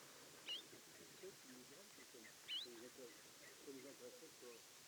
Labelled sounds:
Mongolian Finch (Bucanetes mongolicus)
- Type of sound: flight call
- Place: Tsagaan Burgaasanii Hüryee, Zereg, Khovd, Mongolia
- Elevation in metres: 1100
- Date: 2022-09-02 17:30